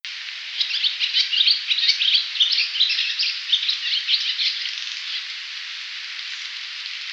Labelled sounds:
Barn Swallow (Hirundo rustica)
- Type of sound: song
- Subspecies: tytleri
- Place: Baikal Ringing Station, Tankhoy, Irkutsk, Russian Federation
- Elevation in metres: 440
- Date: 2018-06-09 14:48